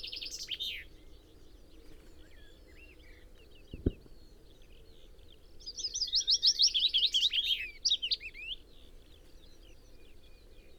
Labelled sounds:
Willow Warbler (Phylloscopus trochilus)
- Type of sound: song